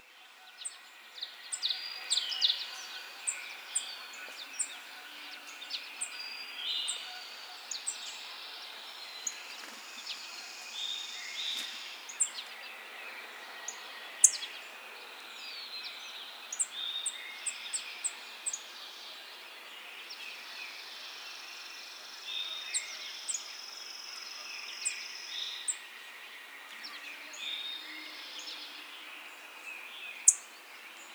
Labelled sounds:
Chipping Sparrow (Spizella passerina)
- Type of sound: call
- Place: Prime Hook, DE, United States
- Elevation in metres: 0
- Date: 2011-05-01 06:15